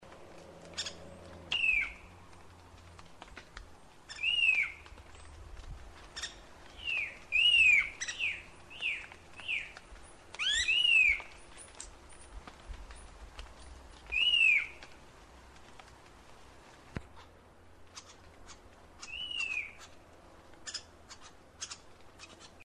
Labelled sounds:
Ocellated Tapaculo (Acropternis orthonyx)
- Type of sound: call
- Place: Reserva Tapichalaca, Valladolid, Zamora-Chinchipe, Ecuador
- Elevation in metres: 2600
- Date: 2005-12-21 13:00